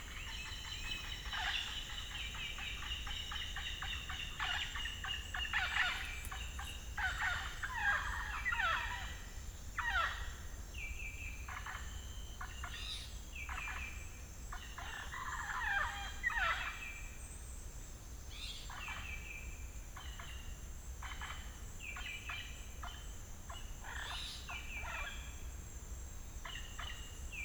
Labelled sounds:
Southern Mealy Amazon (Amazona farinosa)
- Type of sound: song
- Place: Pipeline Road, Soberania National Park, Panama
- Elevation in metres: 70
- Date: 2017-03-09 06:34